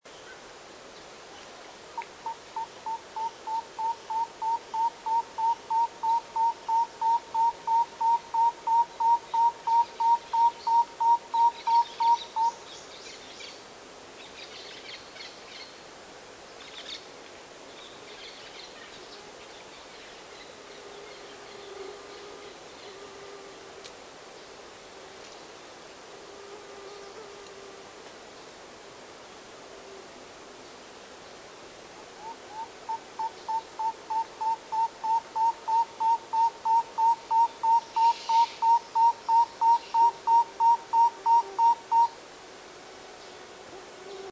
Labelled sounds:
Spotted Bamboowren (Psilorhamphus guttatus)
- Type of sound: song after playback
- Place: Fazenda Angelim, Ubatuba SP, Brazil
- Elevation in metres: 100
- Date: 2010-08-31